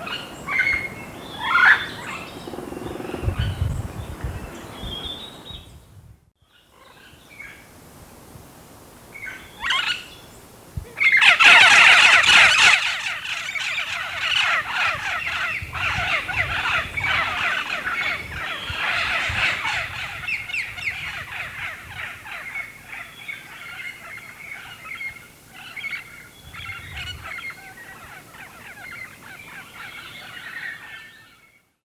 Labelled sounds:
Scaly-naped Amazon (Amazona mercenarius)
- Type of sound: call